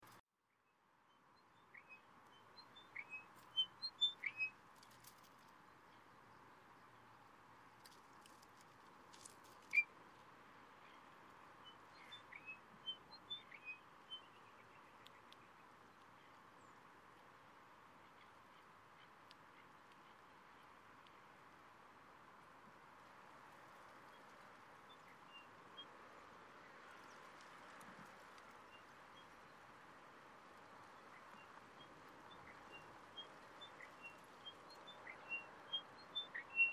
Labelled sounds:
Chiming Wedgebill (Psophodes occidentalis)
- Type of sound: song
- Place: Monkey Mia, Shark Bay, Australia
- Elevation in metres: 20
- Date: 2012-05-14 09:42
- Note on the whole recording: Bird singing from a central position on the ground under a big dry bush. Probably 15 m away. The slow but steady rise in Volume is a fascinating effect to encounter in the field. Recording equipment:Telinga Pro 7 Dat Mic, Sound Devices 702